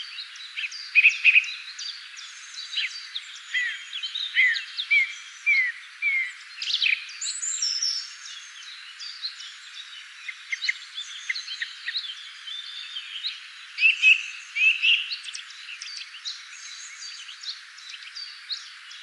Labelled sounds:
Song Thrush (Turdus philomelos)
- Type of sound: song